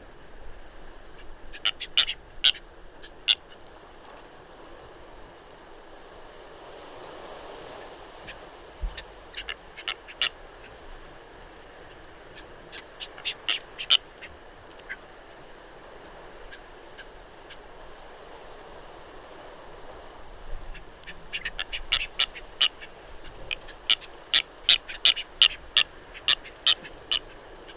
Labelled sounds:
Brown Booby (Sula leucogaster)
- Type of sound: call